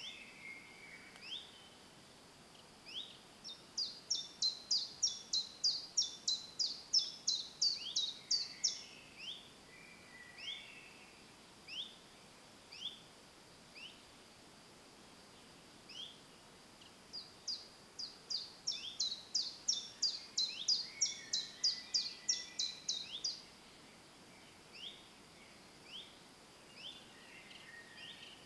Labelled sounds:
Common Chiffchaff (Phylloscopus collybita)